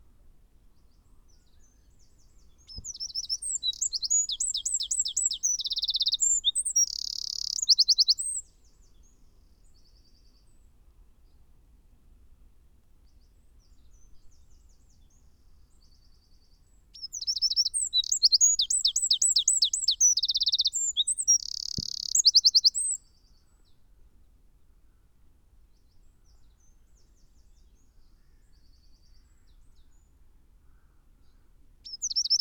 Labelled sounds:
Eurasian Wren (Troglodytes troglodytes)
- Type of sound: song
- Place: Ryedale District (near West Heslerton), North Yorkshire, England, United Kingdom
- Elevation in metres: 170
- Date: 2016-04-12 08:36